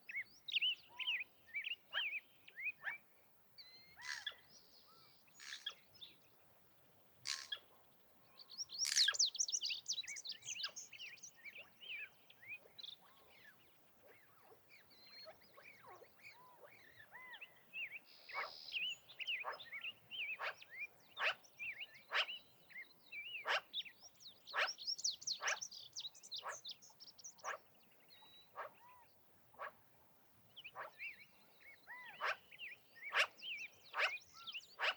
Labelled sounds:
Black-billed Magpie (Pica hudsonia)